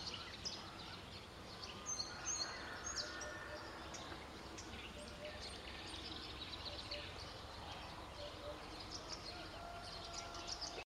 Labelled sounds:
Eurasian Hoopoe (Upupa epops)
- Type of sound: song